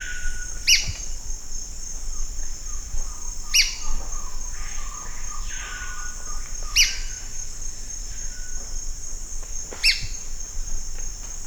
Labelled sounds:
White-crested Spadebill (Platyrinchus platyrhynchos)
- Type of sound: call
- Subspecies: senex
- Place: Gareno Lodge, 80km east of Tena, Napo, Ecuador
- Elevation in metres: 380
- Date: 2014-02-19 09:00
- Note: Bird seen well. Calling continuously. It also sang a few times but unfortunately I could not record it. What a song!